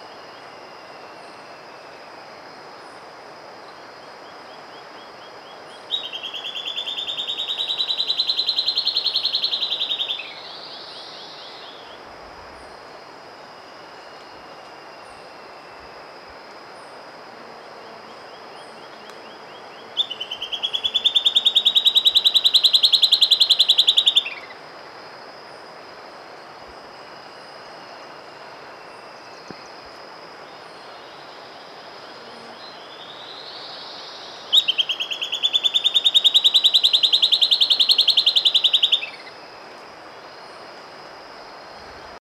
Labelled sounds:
Silvered Antbird (Sclateria naevia)
- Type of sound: song